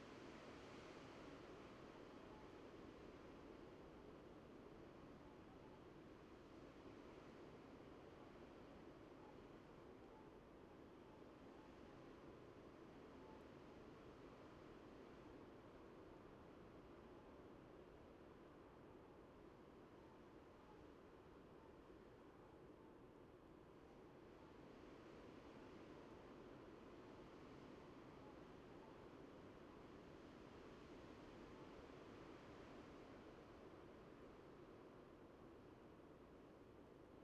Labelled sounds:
Whooper Swan (Cygnus cygnus)
- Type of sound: nocturnal flight call